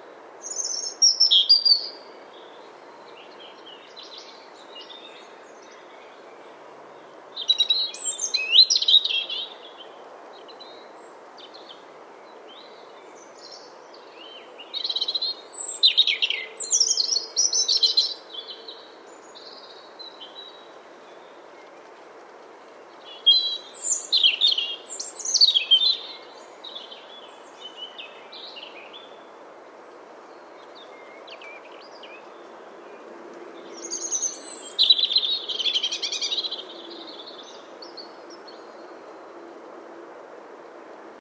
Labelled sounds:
European Robin (Erithacus rubecula)
- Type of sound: song